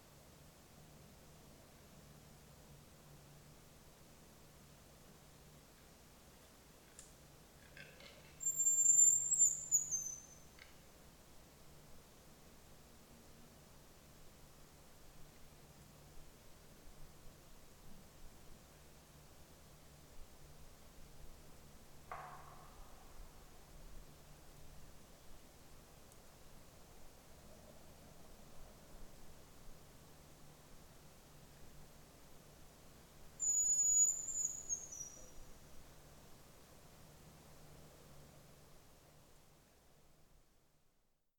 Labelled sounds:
Hazel Grouse (Tetrastes bonasia)
- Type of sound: song